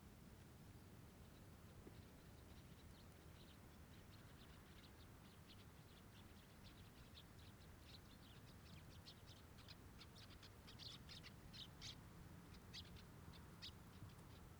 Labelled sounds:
Eurasian Tree Sparrow (Passer montanus)
- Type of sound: call
- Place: Gmina Rydzyna (near Dąbcze), leszczyński, wielkopolskie, Poland
- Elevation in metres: 90
- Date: 2019-08-19 08:00